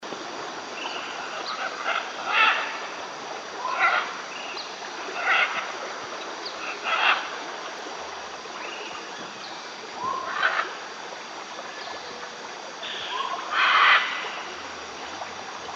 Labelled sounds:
Scarlet Macaw (Ara macao)
- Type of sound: call, calls perched
- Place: Rio Cuchichá, Parque Estadual Chandless, Manoel Urbano, Acre, Brazil
- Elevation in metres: 200
- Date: 2008-02-24 18:05